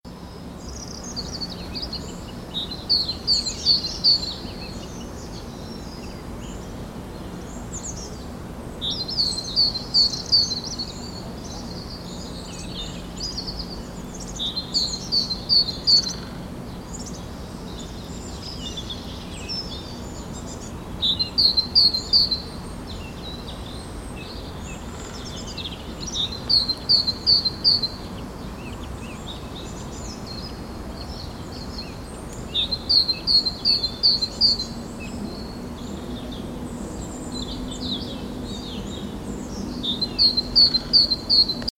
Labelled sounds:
Great Tit (Parus major)
- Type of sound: song
- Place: Vila Real, Vila Real, Portugal
- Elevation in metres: 500
- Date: 2017-02-23 09:00